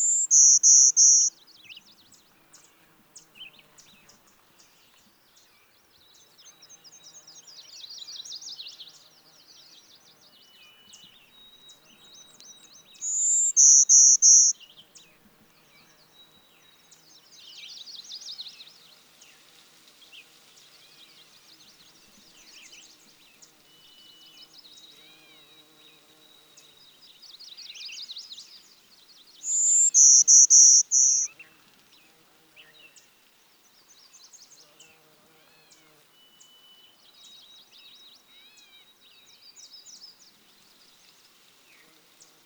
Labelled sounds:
Golden-winged Warbler (Vermivora chrysoptera)
- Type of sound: song